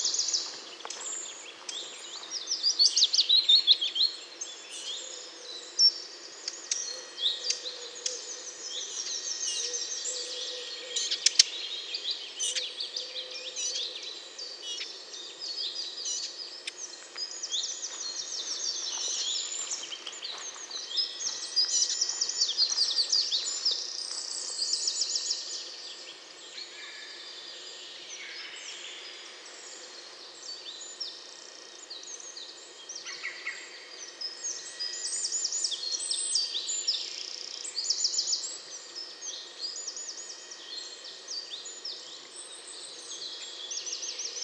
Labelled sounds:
Eurasian Blackcap (Sylvia atricapilla)
- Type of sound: call
- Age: juvenile
- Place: Gambaiseuil, Yvelines, Île-de-France, France
- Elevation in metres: 150
- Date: 2020-07-19 07:00